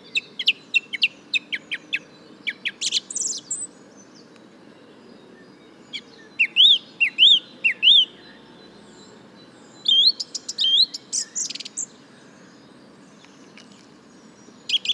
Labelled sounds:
Song Thrush (Turdus philomelos)
- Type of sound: song